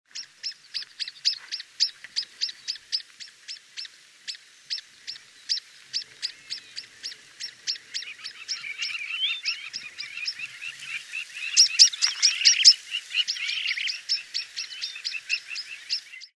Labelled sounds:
Levaillant's Cisticola (Cisticola tinniens)
- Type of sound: call
- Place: Chelmsford Nature Reserve, Kwazulu-Natal, South Africa
- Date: 2014-10-26 08:00